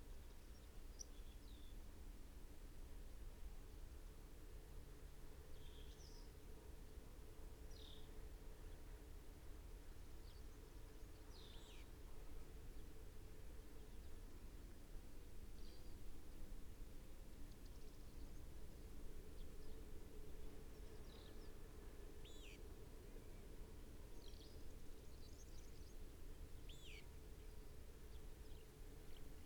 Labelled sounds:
Corn Bunting (Emberiza calandra)
- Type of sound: call